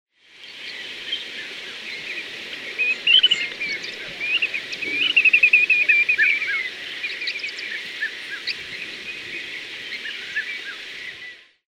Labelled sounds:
Blue-breasted Bee-eater (Merops variegatus)
- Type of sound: song
- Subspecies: bangweoloensis
- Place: North of Kawambwa, Luapula province, Zambia
- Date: 2016-09-17 11:00